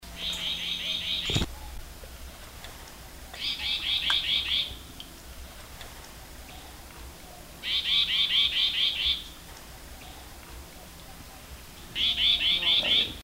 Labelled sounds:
Mangrove Vireo (Vireo pallens)
- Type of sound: song
- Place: La Ensenada, Costa Rica
- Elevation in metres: 10
- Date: 2014-01-15 09:00